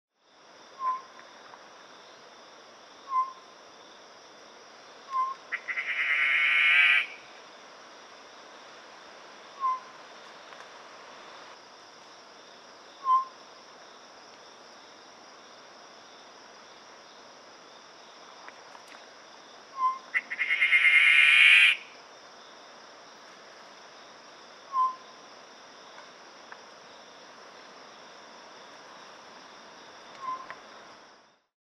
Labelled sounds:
Black-fronted Bushshrike (Chlorophoneus nigrifrons)
- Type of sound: song
- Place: South Pare mountains, Kilimanjaro, Tanzania
- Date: 2019-10-31 15:00